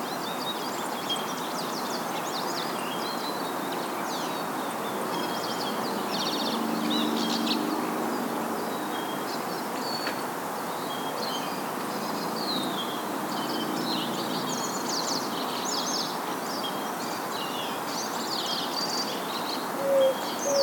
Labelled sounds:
Greater Roadrunner (Geococcyx californianus)
- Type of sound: call